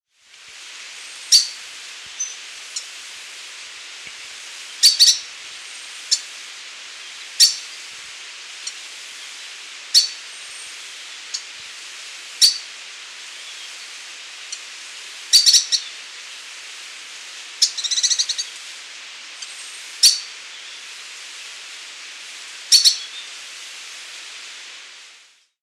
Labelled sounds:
Grass-green Tanager (Chlorornis riefferii)
- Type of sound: call
- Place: Gualaceo road, Azuay, Ecuador
- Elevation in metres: 1500
- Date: 1993-12-28
- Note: ID certainty 100%. (Archiv. tape 24 side A track 5 seq. A)